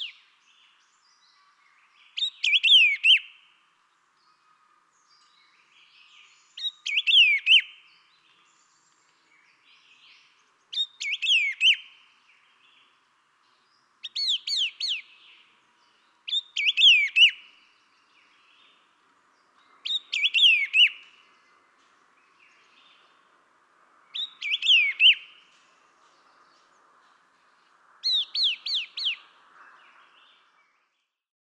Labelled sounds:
Brown-cheeked Laughingthrush (Trochalopteron henrici)
- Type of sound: song